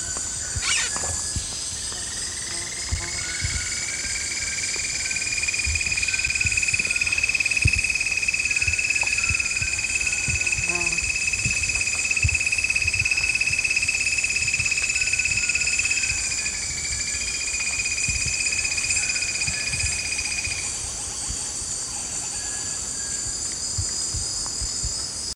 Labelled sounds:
Chestnut-winged Hookbill (Ancistrops strigilatus)
- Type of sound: song